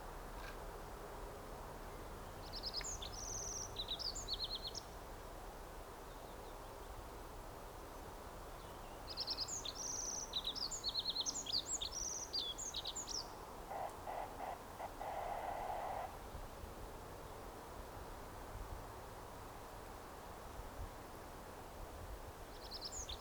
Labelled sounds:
Olive-backed Pipit (Anthus hodgsoni)
- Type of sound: song